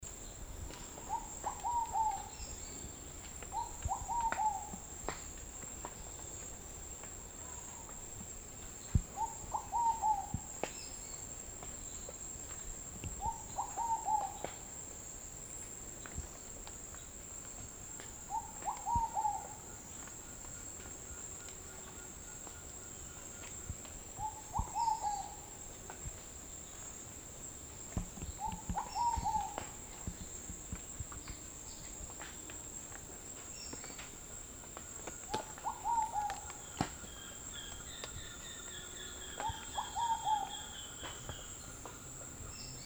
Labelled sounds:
Ruddy Pigeon (Patagioenas subvinacea)
- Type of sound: song
- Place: 9.5km NW Pedro Vicente Maldonado, Pichincha, Ecuador
- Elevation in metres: 410
- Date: 1997-07-18 09:45